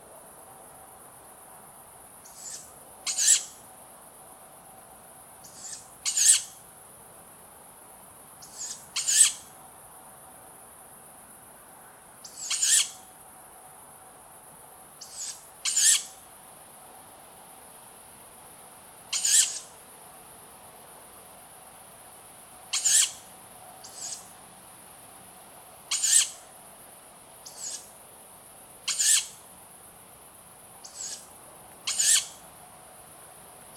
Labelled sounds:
Tawny Owl (Strix aluco)
- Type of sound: begging call